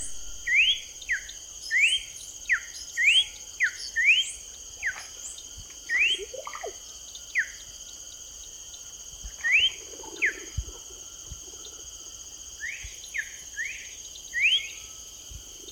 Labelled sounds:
Orange-backed Troupial (Icterus croconotus)
- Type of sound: song
- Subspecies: croconotus
- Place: San Jose de Payamino (near San José de Payamino), Cantón de Loreto, Orellana, Ecuador
- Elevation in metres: 320
- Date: 2023-08-29 18:00
- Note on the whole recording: around mid-recording, when troupial song jumbles, there are 2 individuals, both singing, and behaved like a pair: after singing together, they moved to a dense tangle ca. 8m up and stayed within a meter of each other